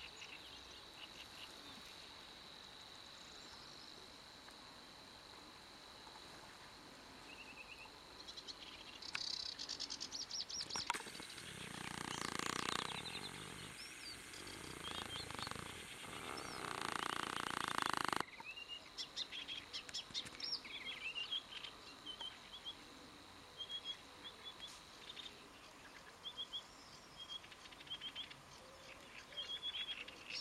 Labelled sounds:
Savi's Warbler (Locustella luscinioides)
- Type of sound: song